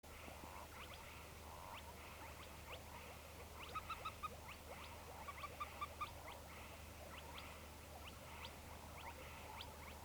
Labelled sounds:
Common Moorhen (Gallinula chloropus)
- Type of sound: flight call
- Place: Petropavlovo, Kilemarskiy Rayon, Respublika Mariy El, Russian Federation
- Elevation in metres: 80
- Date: 2019-05-04 04:30